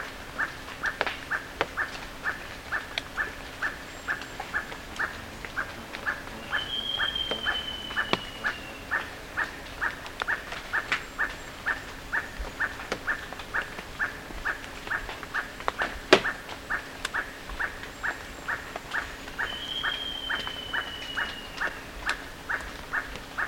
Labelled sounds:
White-throated Toucanet (Aulacorhynchus albivitta)
- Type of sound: song